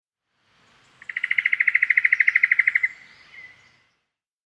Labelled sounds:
Lewin's Honeyeater (Meliphaga lewinii)
- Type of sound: song
- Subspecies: lewinii
- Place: Royal National Park, New South Wales, Australia
- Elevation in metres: 100
- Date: 2013-04-09 08:30